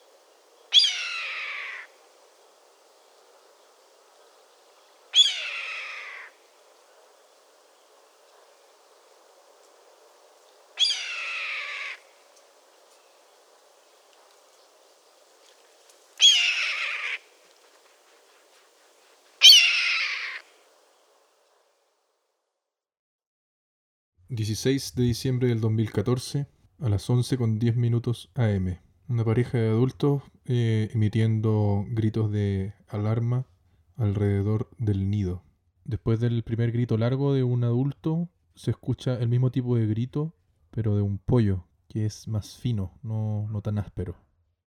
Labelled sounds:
Rufous-tailed Hawk (Buteo ventralis)